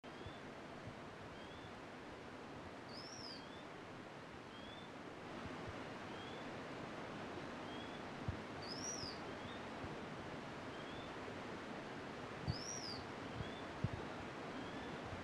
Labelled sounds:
Slaty-backed Chat-Tyrant (Ochthoeca cinnamomeiventris)
- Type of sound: song
- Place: Fusagasuga, Vereda San Miguel, cerca al nacimiento del rio Chocho, Colombia
- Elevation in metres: 2510
- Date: 2006-08-11 07:51